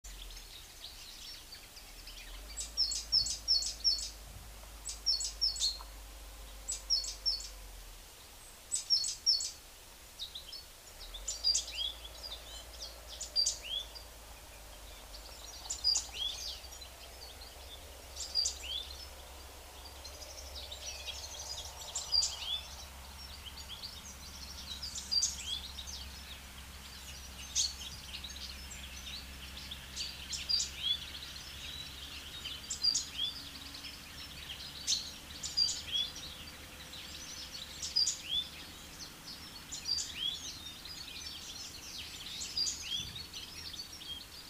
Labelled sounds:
Great Tit (Parus major)
- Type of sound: call
- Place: arroyo algarbe, hinojos, huelva, andalucía, Spain
- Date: 2016-01-14